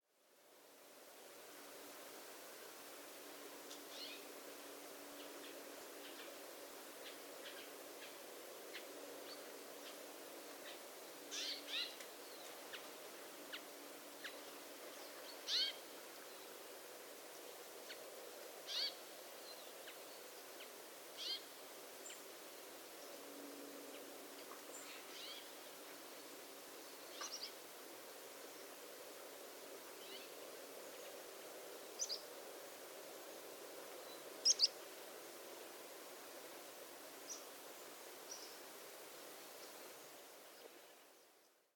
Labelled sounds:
Brambling (Fringilla montifringilla)
- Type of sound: call, flight call
- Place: Hällögern; Västerbotten, Sweden
- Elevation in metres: 20
- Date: 2021-09-25 07:00
- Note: Migrating bird on diurnal passage